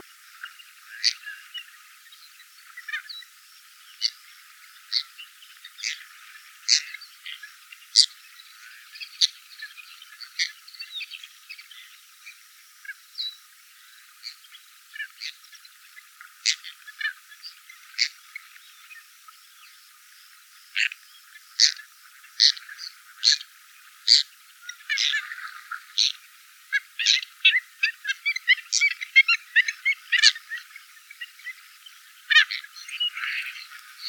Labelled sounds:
Whiskered Tern (Chlidonias hybrida)
- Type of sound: flight call
- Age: adult
- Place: City of Matlosana, Southern DC, North West, South Africa
- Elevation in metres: 1400
- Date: 2020-10-11 15:00
- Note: Foraging over water